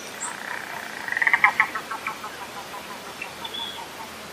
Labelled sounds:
Dark-billed Cuckoo (Coccyzus melacoryphus)
- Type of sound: song
- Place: Sítio Pau Preto, Potengi-CE, Ceará, Brazil
- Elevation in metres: 550
- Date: 2019-01-08 6:28